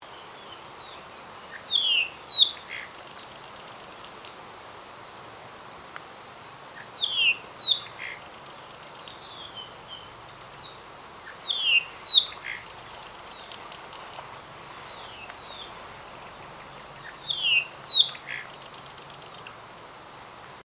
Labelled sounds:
Apapane (Himatione sanguinea)
- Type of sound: song
- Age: adult
- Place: Alakai Swamp Trail, Kauai County, Hawaii, United States
- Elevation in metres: 1200
- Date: 2023-12-29 09:00
- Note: about 10m away in ohia forest